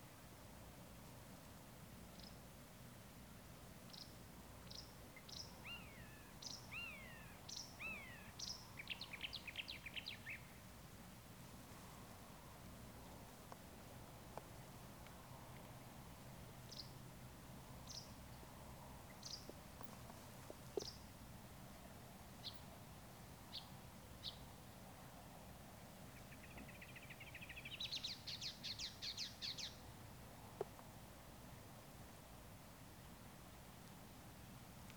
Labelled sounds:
Marsh Warbler (Acrocephalus palustris)
- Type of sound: song